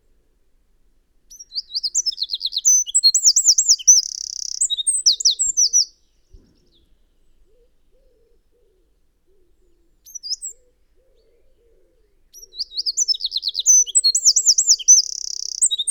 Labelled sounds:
Eurasian Wren (Troglodytes troglodytes)
- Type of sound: song